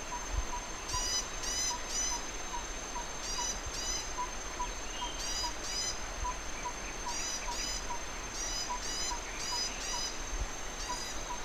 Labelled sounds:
Grey-backed Camaroptera (Camaroptera brevicaudata)
- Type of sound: call